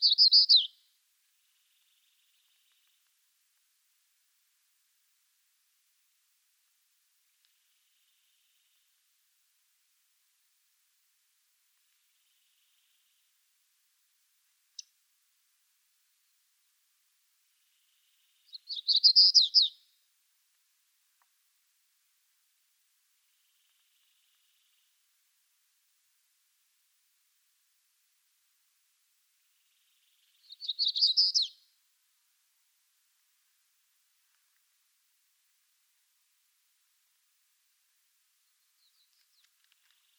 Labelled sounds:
Black-throated Grey Warbler (Setophaga nigrescens)